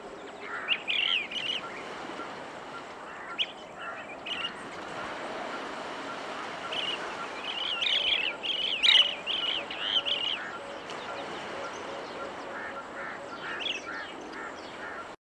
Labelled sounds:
White-throated Bee-eater (Merops albicollis)
- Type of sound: call